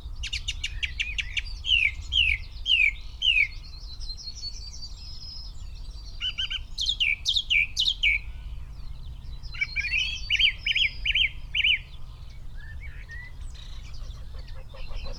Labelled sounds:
Song Thrush (Turdus philomelos)
- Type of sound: song